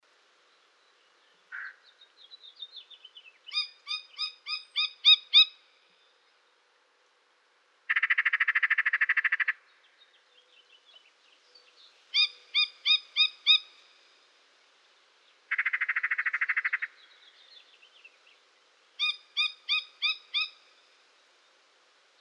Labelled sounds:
Yellow-breasted Chat (Icteria virens)
- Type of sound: song
- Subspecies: auricollis
- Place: San Bernardino National Wildlife Refuge, Cochise County, Arizona, United States
- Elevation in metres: 1100
- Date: 2015-05-17 12:44
- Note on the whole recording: Individual No 4 recorded on this date